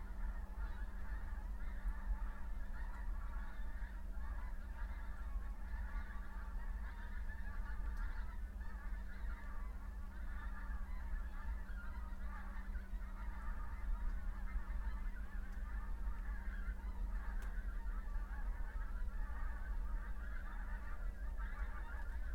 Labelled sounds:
Pink-footed Goose (Anser brachyrhynchus)
- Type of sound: nocturnal flight call